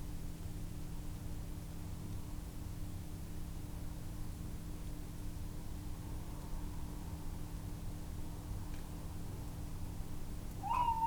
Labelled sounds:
Tawny Owl (Strix aluco)
- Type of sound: call